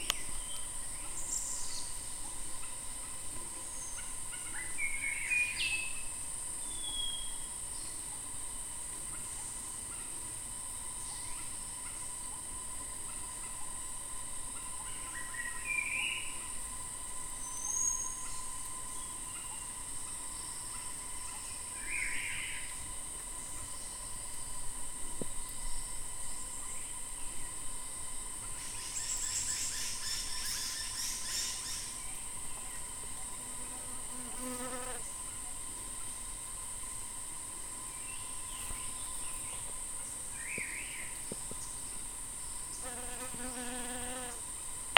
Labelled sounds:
Philippine Bulbul (Hypsipetes philippinus)
- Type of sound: call, song
- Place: Lake Holon South Cotabato Mindanao, Philippines
- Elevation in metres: 1350
- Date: 2018-05-14 12:30
- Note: bird seen in proximity